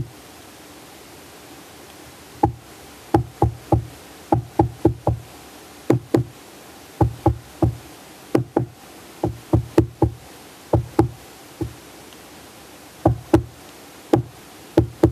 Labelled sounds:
Black Woodpecker (Dryocopus martius)
- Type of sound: drumming